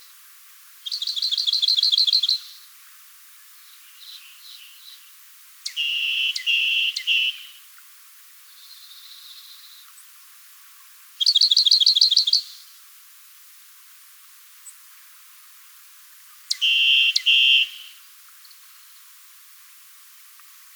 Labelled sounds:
Rock Wren (Salpinctes obsoletus)
- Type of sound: song
- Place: Hart Mountain Antelope Refuge, Oregon, United States
- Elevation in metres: 1600
- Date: 2019-06-03 8:57